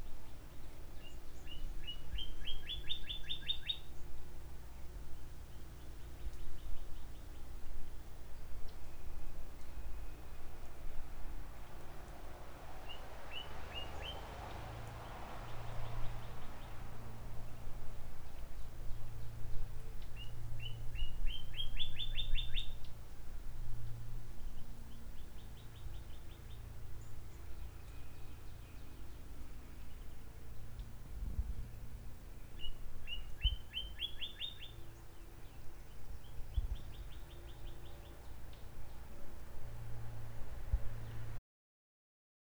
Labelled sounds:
Northern Cardinal (Cardinalis cardinalis)
- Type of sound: song